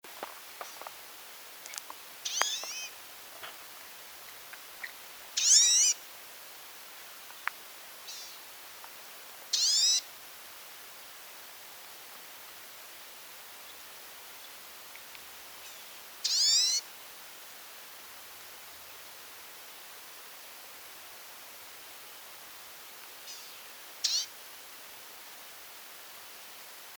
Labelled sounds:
Blue-grey Gnatcatcher (Polioptila caerulea)
- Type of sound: call
- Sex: male
- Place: Mormon Pass, Sheep Range, Clark County, Nevada, United States
- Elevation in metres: 2100
- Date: 2018-04-25 10:00
- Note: In mixed Ponderosa/Pinyon-juniper forest about 10ft away. Appeared to be a contact call with a nearby individual, possibly mate